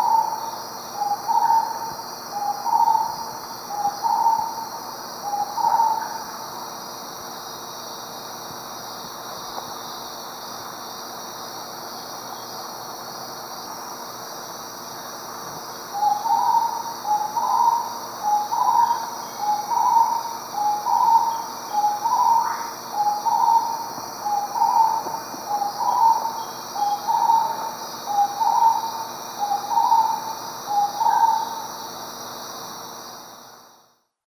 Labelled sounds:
Starred Wood Quail (Odontophorus stellatus)
- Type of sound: song